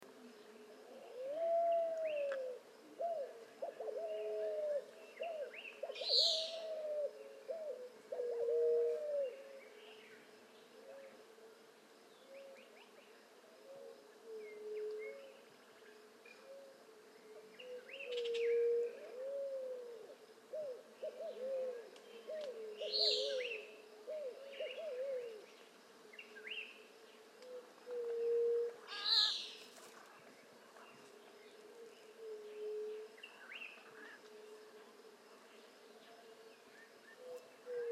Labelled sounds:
Red-billed Pigeon (Patagioenas flavirostris)
- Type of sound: song
- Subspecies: restricta
- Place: Cañón Cieneguilla, Alamos, Sonora, MX, Mexico
- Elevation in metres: 500
- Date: 2019-07-25 07:09
- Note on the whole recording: interval shortened at 1:14; multiple birds singing